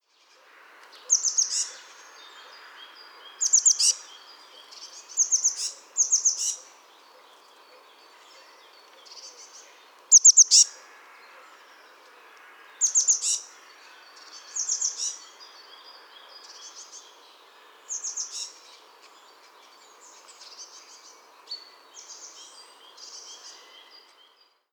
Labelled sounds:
Eurasian Blue Tit (Cyanistes caeruleus)
- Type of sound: alarm call
- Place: Borculo, Berkelland, Gelderland, Netherlands
- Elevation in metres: 20
- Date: 2018-03-09 08:30